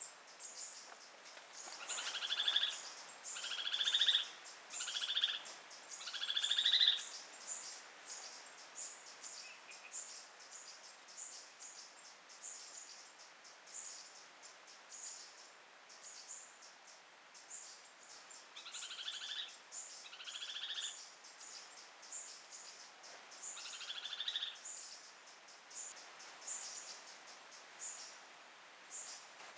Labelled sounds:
Perija Tapaculo (Scytalopus perijanus)
- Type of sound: song